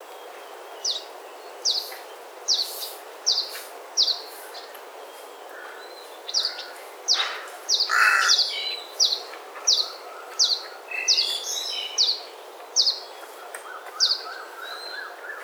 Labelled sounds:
Brown-throated Sunbird (Anthreptes malacensis)
- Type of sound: call
- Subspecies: malacensis
- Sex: male
- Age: adult
- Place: Benchakitti Park (near Bangkok), Khlong Toei, Krung Thep Maha Nakhon, Thailand
- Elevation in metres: 0
- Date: 2024-04-12 07:24